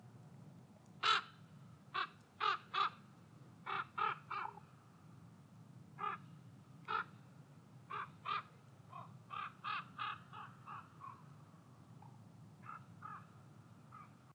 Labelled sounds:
Northern Raven (Corvus corax)
- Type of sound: flight call
- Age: adult
- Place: Oder-Spree (near Spreenhagen), Brandenburg, Germany
- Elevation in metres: 40
- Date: 2022-11-13 07:31